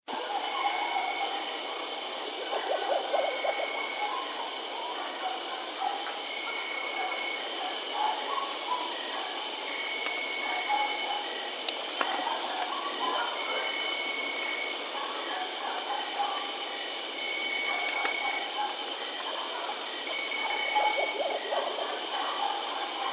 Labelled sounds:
Band-bellied Owl (Pulsatrix melanota)
- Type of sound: duet, song
- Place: Aguas Verdes, San Martin, Peru
- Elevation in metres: 1200
- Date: 2002-08-21 23:00
- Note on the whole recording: Distant song from a pair in disturbed foothill forest, probably on slope above clearing. Unseen at time of recording, but probably this pair was collected later (MUSM, LSUMZ)